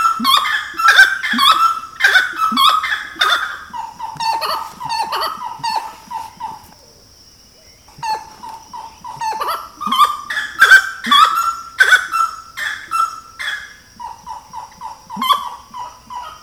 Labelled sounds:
Grey-cowled Wood Rail (Aramides cajaneus)
- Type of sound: song